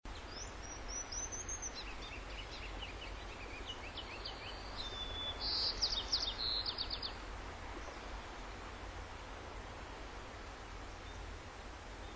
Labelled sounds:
Ruby-crowned Kinglet (Corthylio calendula)
- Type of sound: song
- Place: Witty's Lagoon, Metchosin, Vancouver Island, BC, Canada
- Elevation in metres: 10
- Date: 2014-04-12 09:00